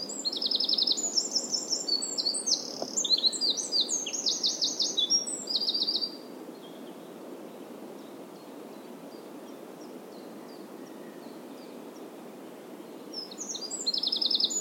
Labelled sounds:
Eurasian Wren (Troglodytes troglodytes)
- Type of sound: song